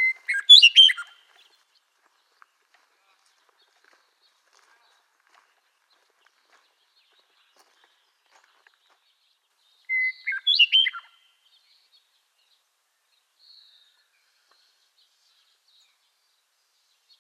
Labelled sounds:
Western Meadowlark (Sturnella neglecta)
- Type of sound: song